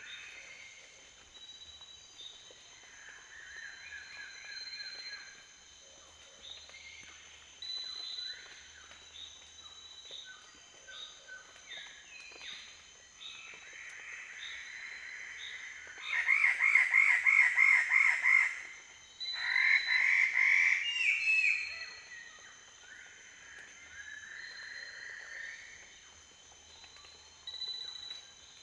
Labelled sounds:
Standardwing (Semioptera wallacii)
- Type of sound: song